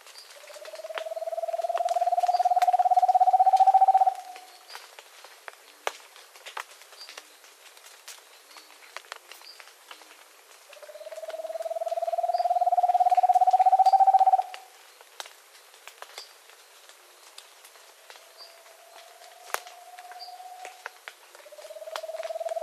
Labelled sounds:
Undulated Antpitta (Grallaria squamigera)
- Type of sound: song